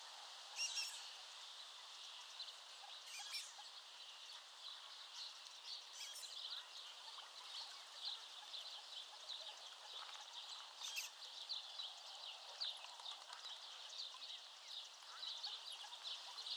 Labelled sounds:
Marbled Duck (Marmaronetta angustirostris)
- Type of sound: call, song
- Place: doñana visitable, sevilla, andalucía, Spain
- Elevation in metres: 0
- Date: 2018-05-27 06:30